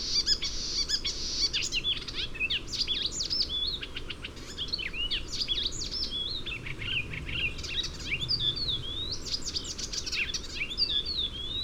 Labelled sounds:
Icterine Warbler (Hippolais icterina)
- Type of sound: song